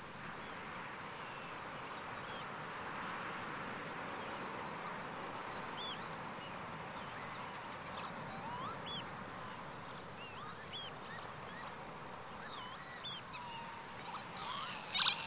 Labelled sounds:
Northern Lapwing (Vanellus vanellus)
- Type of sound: nocturnal flight call